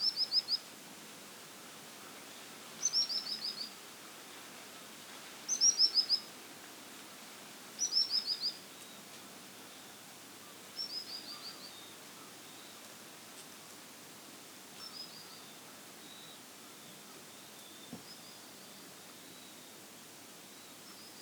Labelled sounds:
Common Sandpiper (Actitis hypoleucos)